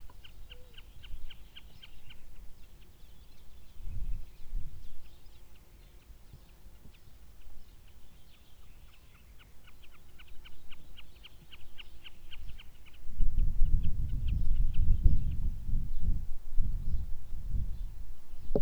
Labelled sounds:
Common Snipe (Gallinago gallinago)
- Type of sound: song
- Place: Pico Gaspar, Angra do Heroísmo, Azores, Portugal
- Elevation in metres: 550
- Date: 2023-07-08 20:41